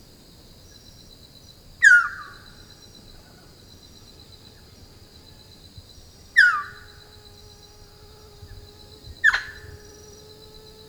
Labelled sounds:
Little Friarbird (Philemon citreogularis)
- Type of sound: call